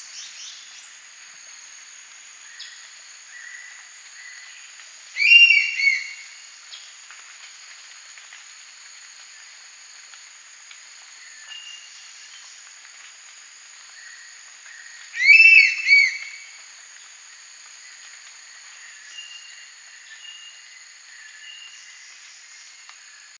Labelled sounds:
Crested Serpent Eagle (Spilornis cheela)
- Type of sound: call